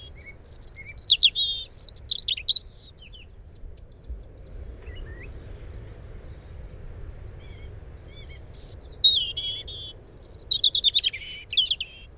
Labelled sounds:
European Robin (Erithacus rubecula)
- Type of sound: song